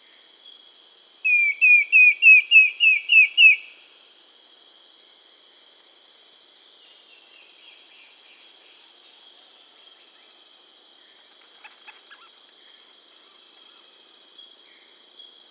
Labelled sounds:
Sooty Antbird (Percnostola fortis)
- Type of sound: song
- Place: Reserva Natural Palmarí, Rio Javarí, AM, Brazil
- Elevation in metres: 80
- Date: 2020-10-27 07:30